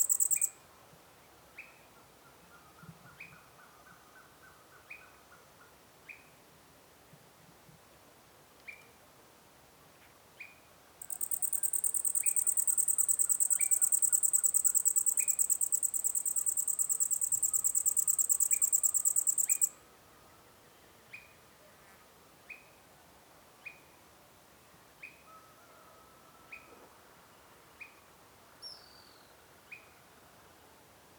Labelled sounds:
Gilded Sapphire (Hylocharis chrysura)
- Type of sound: song